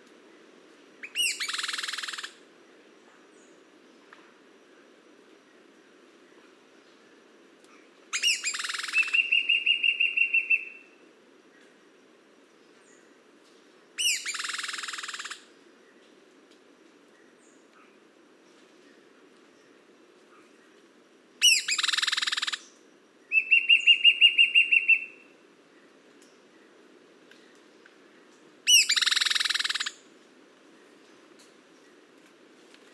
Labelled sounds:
East Amazonian Fire-eye (Pyriglena leuconota)